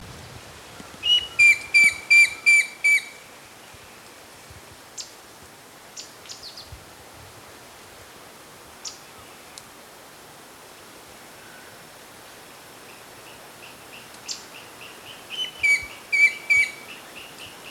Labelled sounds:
Yellow-browed Woodpecker (Piculus aurulentus)
- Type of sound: song
- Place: Intervales National Park, Sao Paulo, Brazil
- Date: 2004-08-05 11:30
- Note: ID certainty 100%. (Archiv. tape 331 side A track 42 seq. A)